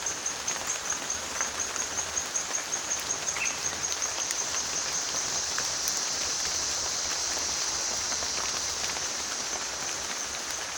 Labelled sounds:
Black-faced Antthrush (Formicarius analis)
- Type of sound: song